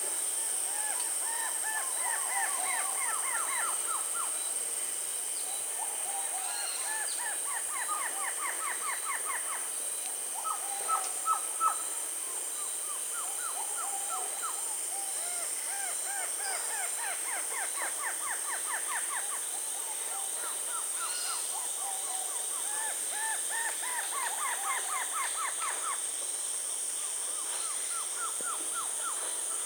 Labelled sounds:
Green-backed Trogon (Trogon viridis)
- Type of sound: song